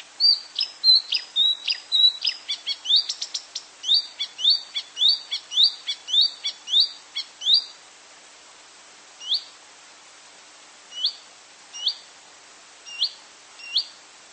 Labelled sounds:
Marsh Warbler (Acrocephalus palustris)
- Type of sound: song